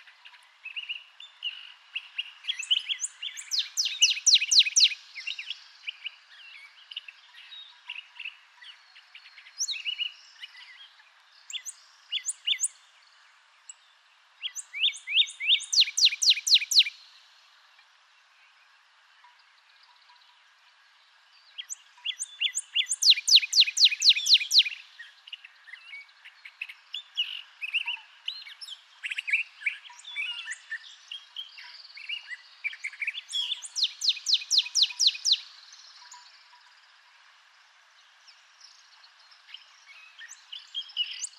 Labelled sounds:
Northern Cardinal (Cardinalis cardinalis)
- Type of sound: song